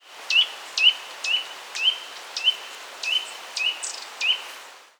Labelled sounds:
Eurasian Nuthatch (Sitta europaea)
- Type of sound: call
- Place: Ballan-Miré, Indre-et-Loire, Centre, France
- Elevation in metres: 90
- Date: 2014-12-28 10:30
- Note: Highpass filtering (Audacity)